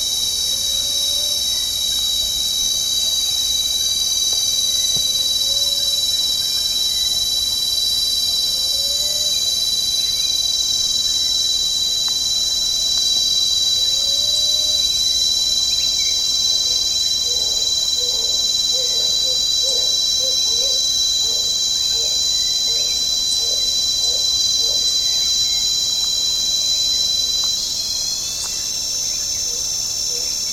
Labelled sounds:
Narina Trogon (Apaloderma narina)
- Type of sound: song